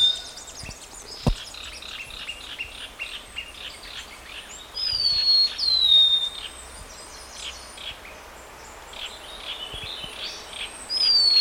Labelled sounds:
Buff-breasted Mountain Tanager (Dubusia taeniata)